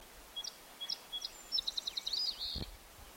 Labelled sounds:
Song Sparrow (Melospiza melodia)
- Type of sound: song
- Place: Bruce Peninsula Bird Observatory, Canada
- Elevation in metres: 180
- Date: 2017-05-15 06:30